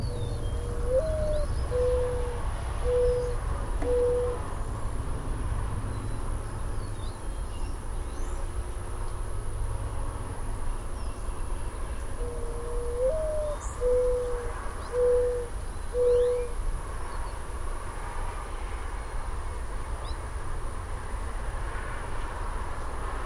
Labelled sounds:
Mourning Dove (Zenaida macroura)
- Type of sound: song
- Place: La picota jardin de piedra venta de tequila artesanal Ciudad Victoria, Tamaulipas, Mexico
- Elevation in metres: 220
- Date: 2016-03-29 14:30